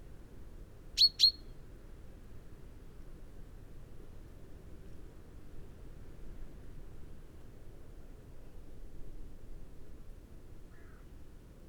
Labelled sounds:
Common Chaffinch (Fringilla coelebs)
- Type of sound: call